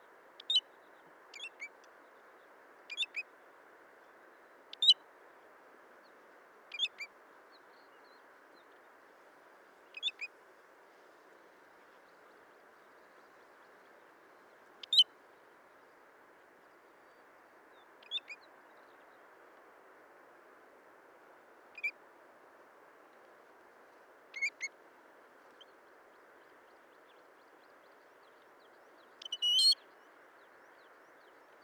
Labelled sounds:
American Golden Plover (Pluvialis dominica)
- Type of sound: alarm call